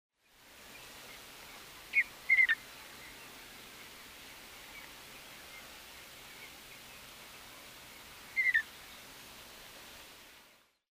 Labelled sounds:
Mountain Bluebird (Sialia currucoides)
- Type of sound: call
- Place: Dillon, Beaverhead County, Montana, United States
- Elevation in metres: 1600
- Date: 2011-06-05 12:01